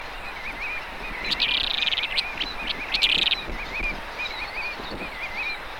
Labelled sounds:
Wilson's Plover (Charadrius wilsonia)
- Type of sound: call
- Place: Bolivar Flats, TX, United States
- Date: 1999-04-08 07:00
- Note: ID certainty 100%. (Archiv. tape 74 side A track 46 seq. A)